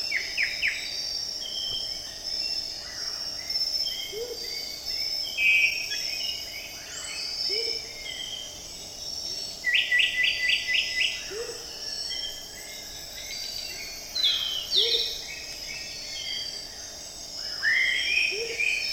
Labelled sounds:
Lawrence's Thrush (Turdus lawrencii)